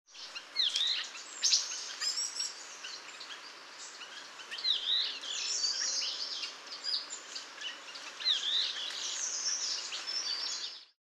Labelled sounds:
Rufous-winged Fulvetta (Schoeniparus castaneceps)
- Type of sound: call
- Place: Eagle Nest pass area, Arrunachal Pradesh, India
- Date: 2018-03-31 10:00